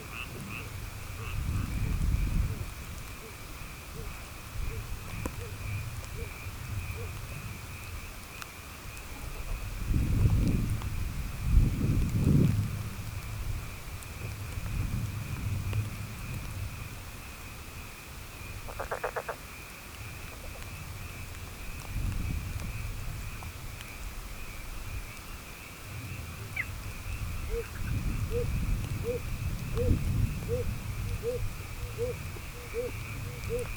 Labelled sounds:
Von Schrenck's Bittern (Ixobrychus eurhythmus)